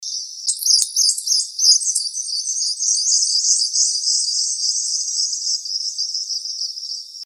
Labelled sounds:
White-collared Swift (Streptoprocne zonaris)
- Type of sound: flight call
- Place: Vereda Sonora, Piamonte - Cauca, Colombia
- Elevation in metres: 440
- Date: 2020-07-18 11:30